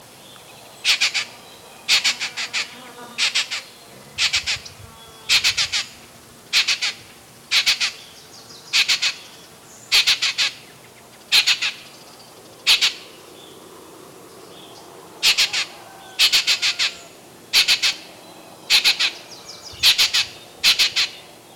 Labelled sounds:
Grey-barred Wren (Campylorhynchus megalopterus)
- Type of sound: song
- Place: Cerro San Felipe (La Cumbre), Oaxaca, Mexico
- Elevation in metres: 2600
- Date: 2001-03-11 09:00
- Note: ID certainty 100%. (Archiv. tape 121 side A track 39 seq. A)